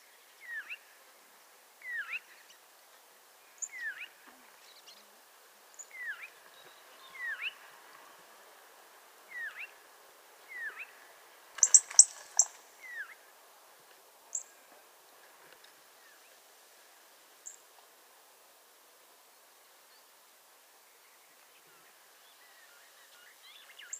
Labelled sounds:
Grey Thrasher (Toxostoma cinereum)
- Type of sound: song